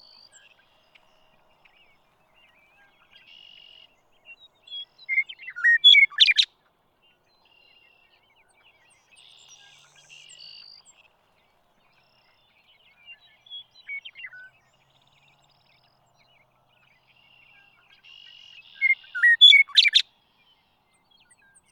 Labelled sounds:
Western Meadowlark (Sturnella neglecta)
- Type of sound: song